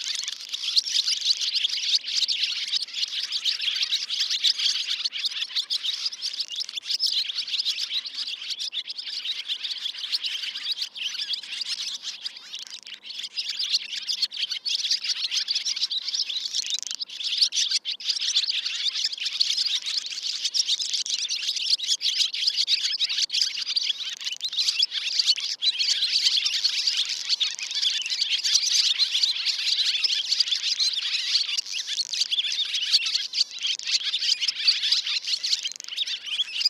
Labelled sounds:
Barn Swallow (Hirundo rustica)
- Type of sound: call